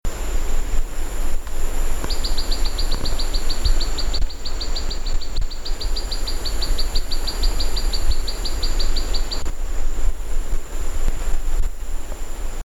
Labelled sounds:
Northern Tufted Flycatcher (Mitrephanes phaeocercus)
- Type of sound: song
- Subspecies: berlepschi
- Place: Rio Bogota, Alto Tambo, Esmeraldas, Ecuador
- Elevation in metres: 700
- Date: 2003-10-24 9:00